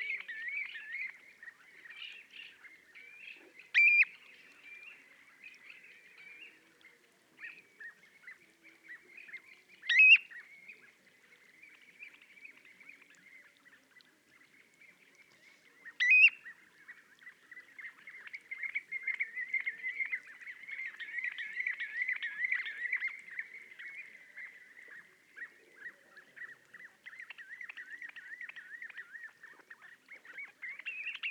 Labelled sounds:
Common Ringed Plover (Charadrius hiaticula)